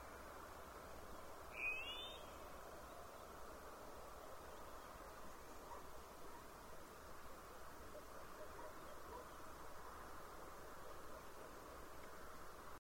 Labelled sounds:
Dupont's Lark (Chersophilus duponti)
- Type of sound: call